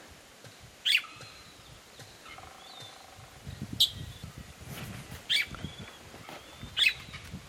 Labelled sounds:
Chalk-browed Mockingbird (Mimus saturninus)
- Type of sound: call
- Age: adult
- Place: Porto Franco, Maranhão Ecopousada Brasil, Brazil
- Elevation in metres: 280
- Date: 2022-12-02 9:09
- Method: in the hand